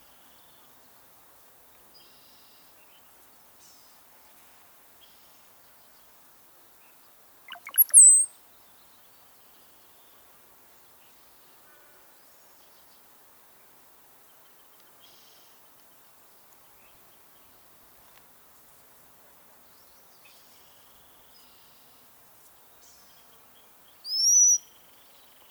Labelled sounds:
Brown-headed Cowbird (Molothrus ater)
- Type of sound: song